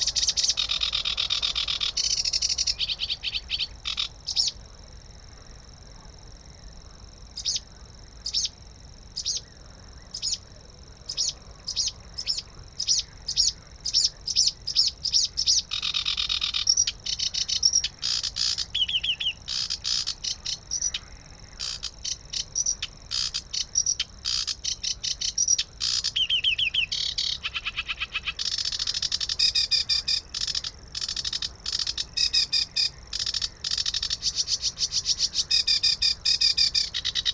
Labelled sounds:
Sedge Warbler (Acrocephalus schoenobaenus)
- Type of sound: song